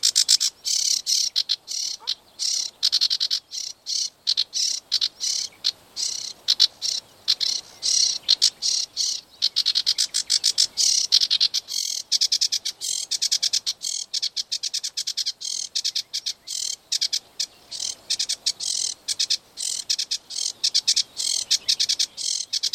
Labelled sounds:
Sedge Warbler (Acrocephalus schoenobaenus)
- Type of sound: song